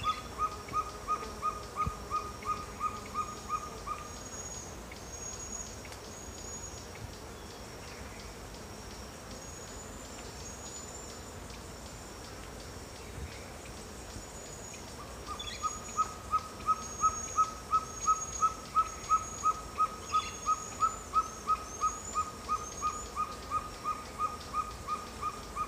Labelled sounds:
Ferruginous Pygmy Owl (Glaucidium brasilianum)
- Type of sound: call